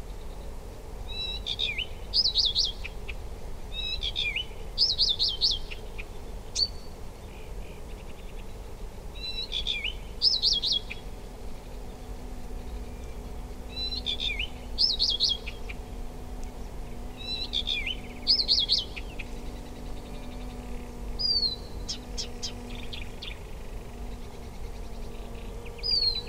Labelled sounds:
Blyth's Reed Warbler (Acrocephalus dumetorum)